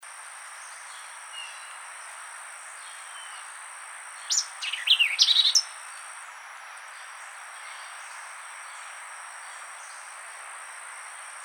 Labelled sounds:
White-eyed Vireo (Vireo griseus)
- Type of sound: song
- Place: Baton Rouge, East B. R. Parish, LA, United States
- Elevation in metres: 10
- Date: 2012-04-11 10:45
- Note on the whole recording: Natural song from a bird seen about 1m up in dense brush in suburban neighborhood. Note imitation of Poecile scold at end of song